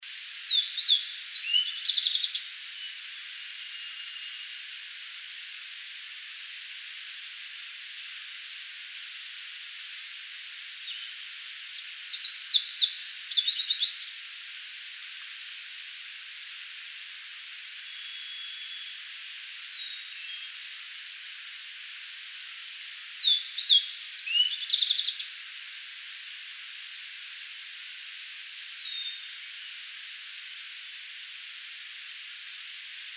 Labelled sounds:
Sooty Fox Sparrow (Passerella unalaschcensis)
- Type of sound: song
- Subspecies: chilcatensis
- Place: Fish Creek, near Hyder, Alaska, United States
- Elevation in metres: 40
- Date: 2014-06-24 07:58
- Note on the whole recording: Individual No 2 recorded in this area; singing across a noisy creek, filtered somewhat